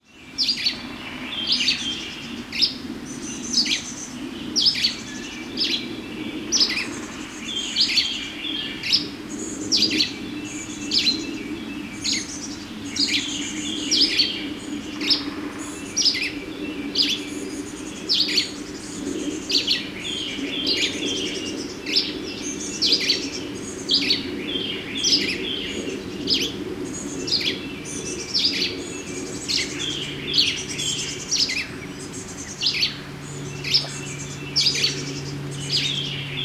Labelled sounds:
Red-eyed Vireo (Vireo olivaceus)
- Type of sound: song
- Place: Evansburg State Park, Montgomery County, Pennsylvania, United States
- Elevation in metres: 60
- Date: 2013-06-05 09:07
- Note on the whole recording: faster-paced song variant